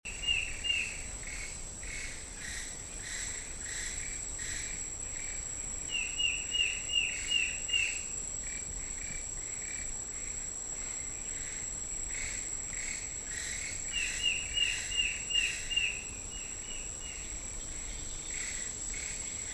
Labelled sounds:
Black-headed Antbird (Percnostola rufifrons)
- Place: PNN Chiribiquete, cuñaré, Colombia
- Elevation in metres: 350
- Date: 2000-01-11